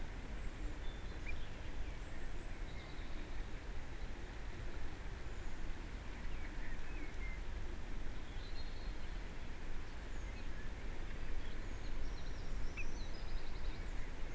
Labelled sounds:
Common Redshank (Tringa totanus)
- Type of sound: call